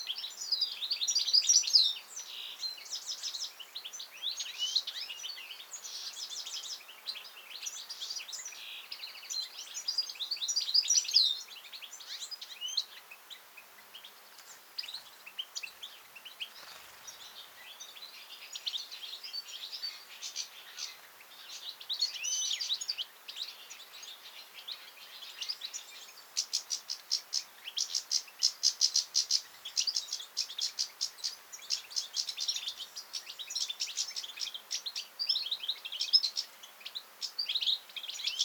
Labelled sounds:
European Goldfinch (Carduelis carduelis)